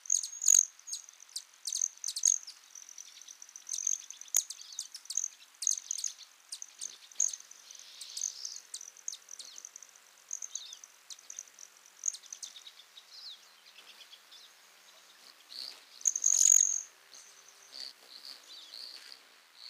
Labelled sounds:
Broad-tailed Hummingbird (Selasphorus platycercus)
- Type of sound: call